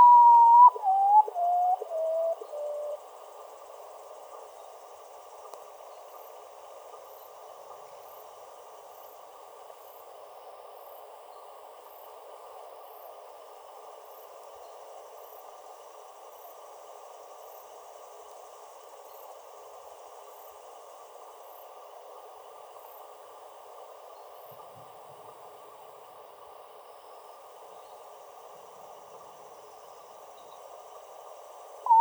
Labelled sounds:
Common Potoo (Nyctibius griseus)
- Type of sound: song